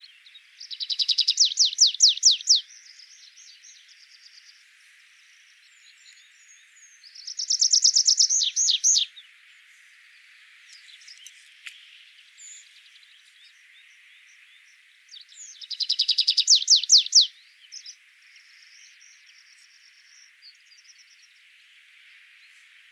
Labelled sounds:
Tree Pipit (Anthus trivialis)
- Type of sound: song
- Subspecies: trivialis
- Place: Rothenthurm SZ, Switzerland
- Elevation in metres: 897
- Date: 2010-06-24 05:26
- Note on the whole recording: Singing from perch (small tree)